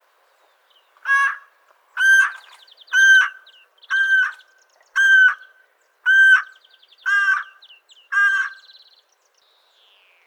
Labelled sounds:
Great Spotted Cuckoo (Clamator glandarius)
- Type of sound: call
- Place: Grosseto, Provincia di Grosseto, Toscana, Italy
- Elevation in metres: 0
- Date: 2015-04-18 08:30